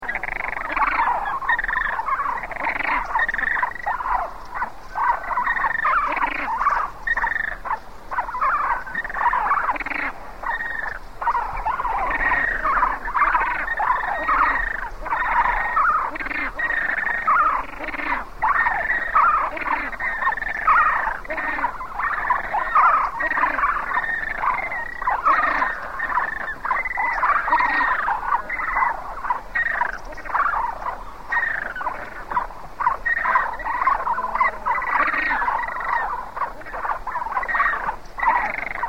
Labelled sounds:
James's Flamingo (Phoenicoparrus jamesi)
- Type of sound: call
- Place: Laguna Colorada, Potosí, Bolivia
- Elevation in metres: 4232
- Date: 1994-04-15 9:30
- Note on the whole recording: Many birds out on the lake. Some Andean and Chilean F. were also present